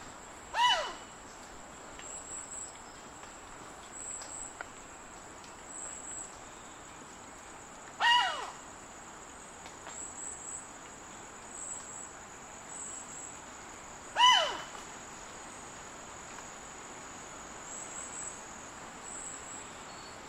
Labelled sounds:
Guianan Cock-of-the-rock (Rupicola rupicola)